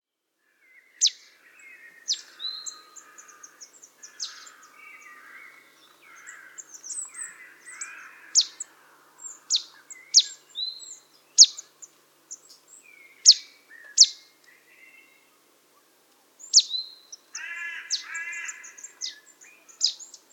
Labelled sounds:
Marsh Tit (Poecile palustris)
- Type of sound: song
- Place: Håa, Levanger, Nord-Trøndelag, Norway
- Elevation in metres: 10
- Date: 2022-03-21 17:00